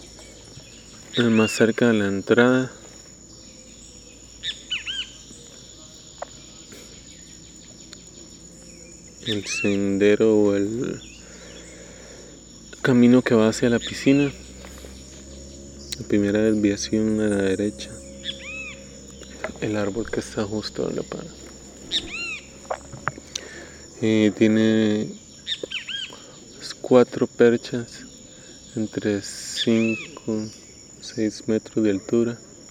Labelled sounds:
Scaly-breasted Hummingbird (Phaeochroa cuvierii)
- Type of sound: song